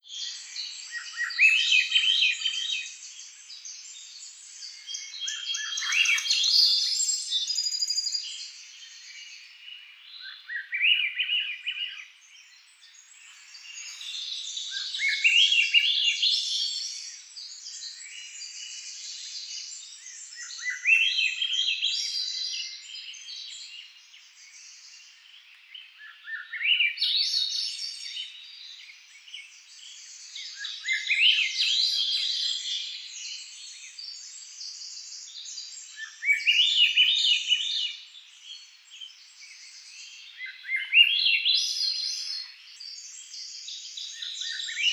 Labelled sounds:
Swainson's Thrush (Catharus ustulatus)
- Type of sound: song
- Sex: male
- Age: adult
- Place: Klamath, Del Norte County, California, United States
- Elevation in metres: 40
- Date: 2019-06-09 06:30